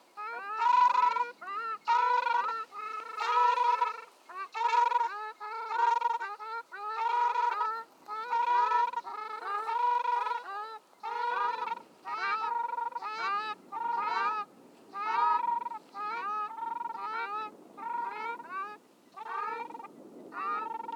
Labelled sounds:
Ruddy Shelduck (Tadorna ferruginea)
- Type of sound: call
- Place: Verkhniy Torey, Dzhidinsky District, Buryatiya Republits, Russian Federation
- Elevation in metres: 900
- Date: 2019-05-29 18:00